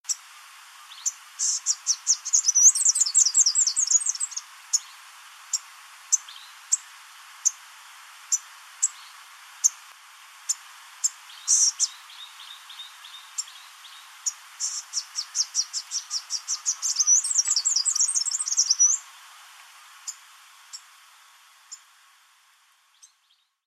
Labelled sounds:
Southern Double-collared Sunbird (Cinnyris chalybeus)
- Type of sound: song
- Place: Bathurst, Eastern Cape, South Africa
- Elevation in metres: 240
- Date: 2015-06-13 09:18